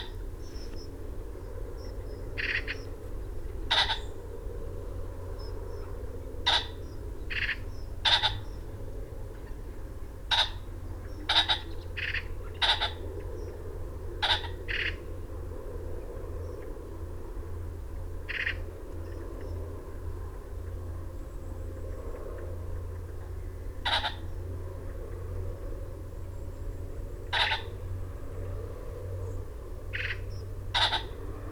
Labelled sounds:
Common Pheasant (Phasianus colchicus)
- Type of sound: call
- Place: Ryedale District (near Helperthorpe), North Yorkshire, England, United Kingdom
- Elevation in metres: 90
- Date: 2017-11-03 06:51